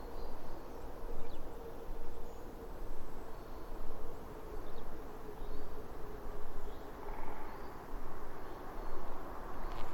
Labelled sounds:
Eurasian Skylark (Alauda arvensis)
- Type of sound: flight call
- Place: Region Hannover (near Uetze), Niedersachsen, Germany
- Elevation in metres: 60
- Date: 2021-02-19 14:00